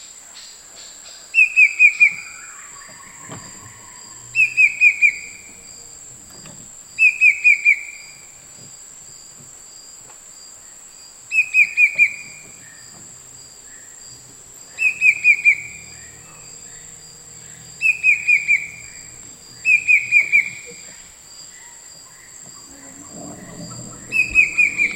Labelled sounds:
Banded Bay Cuckoo (Cacomantis sonneratii)
- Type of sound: song